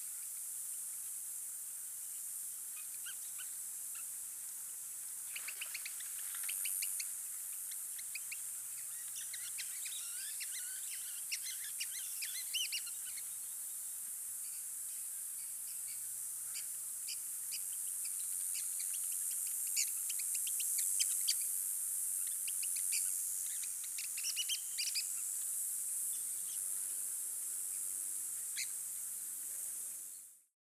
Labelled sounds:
Red-cockaded Woodpecker (Leuconotopicus borealis)